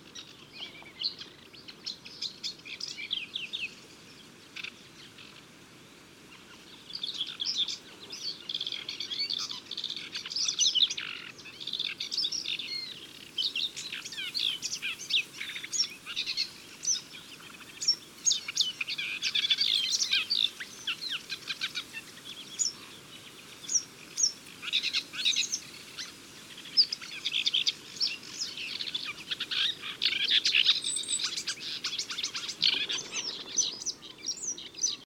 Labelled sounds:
Paddyfield Warbler (Acrocephalus agricola)
- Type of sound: song